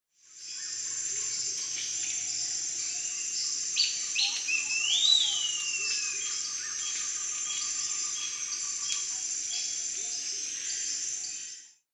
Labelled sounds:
Red-capped Manakin (Ceratopipra mentalis)
- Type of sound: call
- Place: Esquinas lodge, Piedras Blancas NP, Puntarenas, Costa Rica
- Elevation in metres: 100
- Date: 2010-03-21 07:40